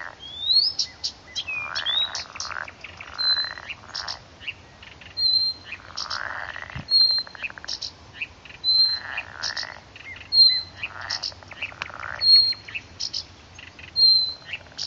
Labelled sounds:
Blyth's Reed Warbler (Acrocephalus dumetorum)
- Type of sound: song